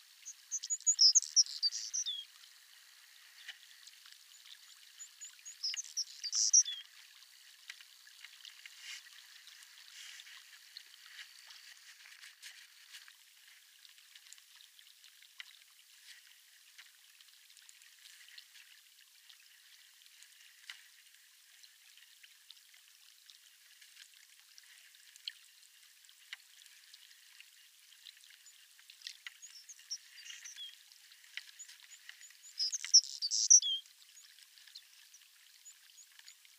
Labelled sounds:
Savannah Sparrow (Passerculus sandwichensis)
- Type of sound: song